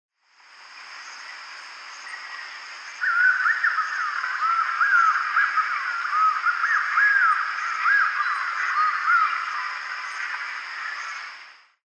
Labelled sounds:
Andaman Green Pigeon (Treron chloropterus)
- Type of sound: song
- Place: Road to Chidya Tapu, South Andaman County, Andaman and Nicobar Islands, India
- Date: 2017-04-24 17:00